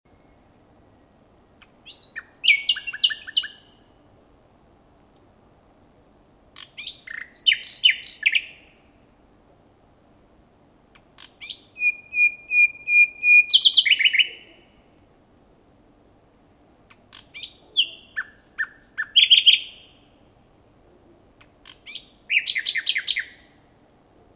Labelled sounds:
Common Nightingale (Luscinia megarhynchos)
- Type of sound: song
- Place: Přerov (PR), Czech Republic
- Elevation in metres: 220
- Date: 2009-05-13 00:59